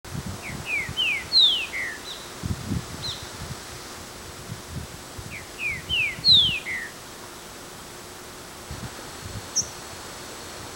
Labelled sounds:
Green-winged Saltator (Saltator similis)
- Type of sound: call, song
- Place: Colônia Osório - Pelotas, Rio Grande do Sul, Brazil
- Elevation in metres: 100
- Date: 2006-12-26 15:55